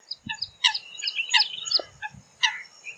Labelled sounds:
Pheasant-tailed Jacana (Hydrophasianus chirurgus)
- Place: Virar, Thane, Maharashtra, India
- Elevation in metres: 0
- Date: 2021-07-01 16:30